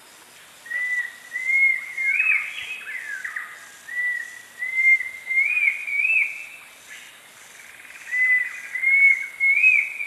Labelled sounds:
Cinnamon Attila (Attila cinnamomeus)